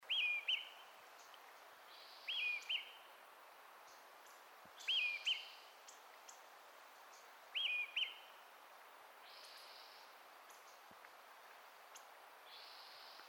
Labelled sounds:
Olive-sided Flycatcher (Contopus cooperi)
- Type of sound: song
- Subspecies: majorinus
- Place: Arrastre Creek, upper, San Bernardino Mountains, San Bernardino, California, United States
- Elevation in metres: 2200
- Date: 2000-05-24 10:50
- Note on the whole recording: excited vocalizations of song-like phrases